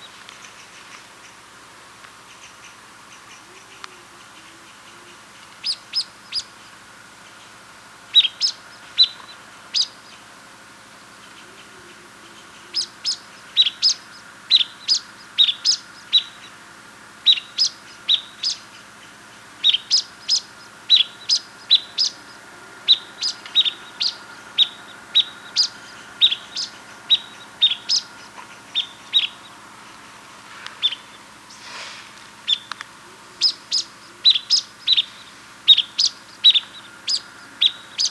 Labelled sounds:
Bar-throated Minla (Actinodura strigula)